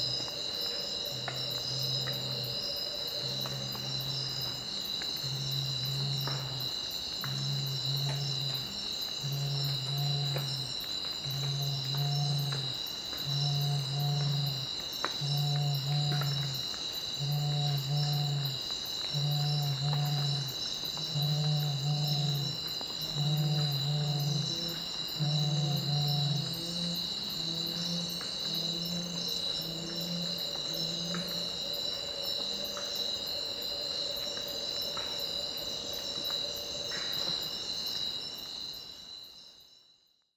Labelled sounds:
Papuan Frogmouth (Podargus papuensis)